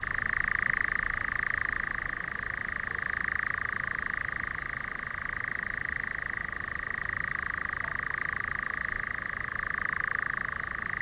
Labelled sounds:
European Nightjar (Caprimulgus europaeus)
- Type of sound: song
- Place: Kőszeg, Kőszegi, Vas County, Hungary
- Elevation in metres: 650
- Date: 2015-06-03 01:30